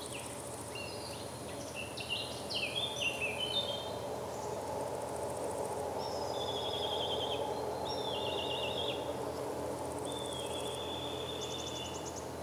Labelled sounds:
Black Kite (Milvus migrans)
- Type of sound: call